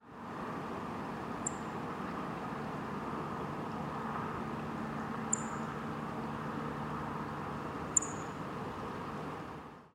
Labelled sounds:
Song Thrush (Turdus philomelos)
- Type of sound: nocturnal flight call
- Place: Montpellier, Hérault, Languedoc-Roussillon, France
- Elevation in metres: 50
- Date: 2020-11-09 00:30